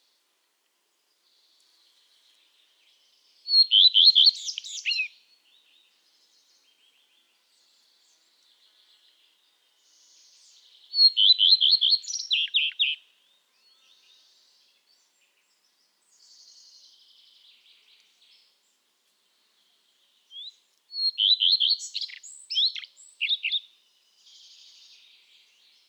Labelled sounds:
Common Redstart (Phoenicurus phoenicurus)
- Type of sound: song